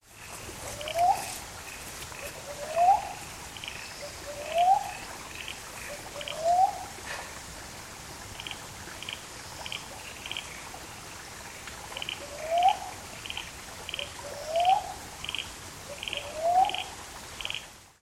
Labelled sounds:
Brown Cuckoo-Dove (Macropygia phasianella)
- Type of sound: song
- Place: Berowra, New South Wales, Australia
- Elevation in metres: 170
- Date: 2013-07-02 15:45
- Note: Possible frog or insect on the foreground (croaking sound). Recording modified: high-pass filtering, noise removal